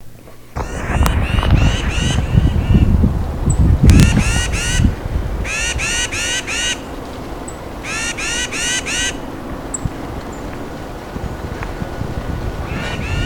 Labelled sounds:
Tufted Titmouse (Baeolophus bicolor)
- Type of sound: call
- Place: Michigan, Kensington Metropark, United States
- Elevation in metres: 300
- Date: 2007-02-23
- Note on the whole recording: Score for harsh 'dee-dee-dee'; but single high-pitched 'tsip' also of this species